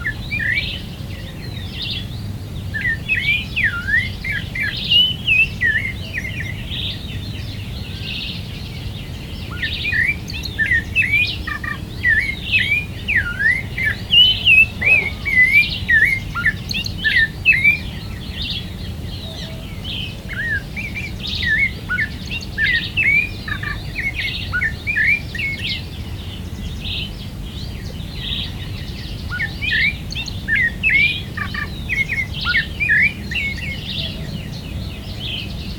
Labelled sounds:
Rufous-bellied Thrush (Turdus rufiventris)
- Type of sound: song